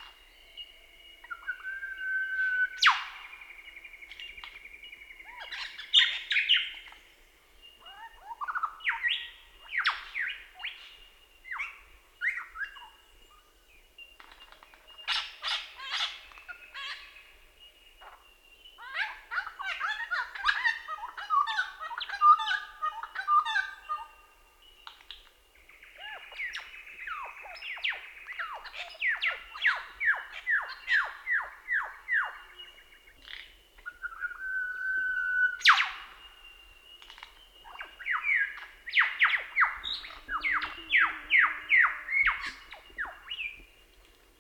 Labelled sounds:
Superb Lyrebird (Menura novaehollandiae)
- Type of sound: song